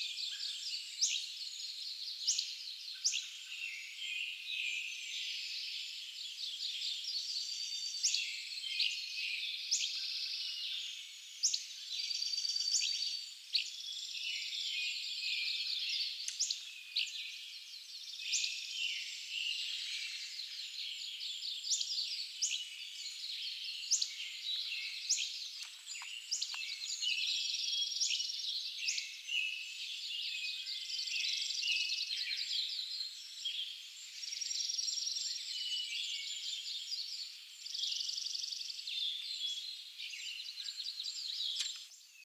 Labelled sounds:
Hammond's Flycatcher (Empidonax hammondii)
- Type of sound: dawn song